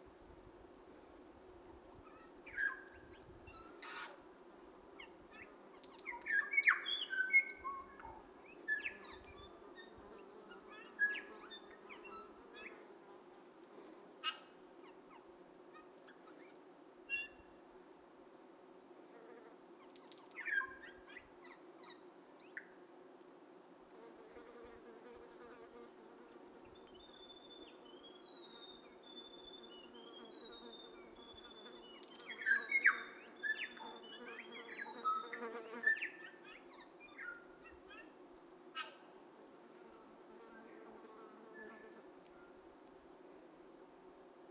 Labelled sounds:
New Zealand Bellbird (Anthornis melanura)
- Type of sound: duet